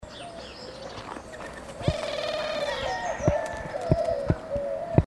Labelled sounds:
African Collared Dove (Streptopelia roseogrisea)
- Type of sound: landing growl
- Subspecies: risoria
- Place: La Parguera, Puerto Rico
- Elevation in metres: 5
- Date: 2009-03-31 06:20
- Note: A bird alighting on a power pole, displacing another. Again, this vocalization is higher and 'sweeter' than S. decaocto. As far as I can tell, all birds in SW Puerto Rico are the present species, and it seems to be doing fine here